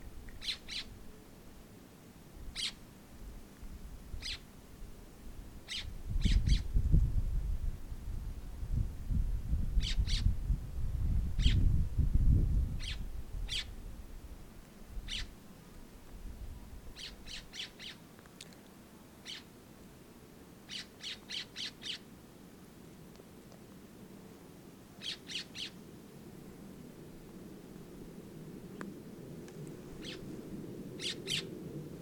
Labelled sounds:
Woodhouse's Scrub Jay (Aphelocoma woodhouseii)
- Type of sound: call, drumming
- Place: CR 80 near Hayden, Routt Co., Colorado, United States
- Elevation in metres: 2100
- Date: 2021-04-05 16:00
- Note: Northern extremity of its range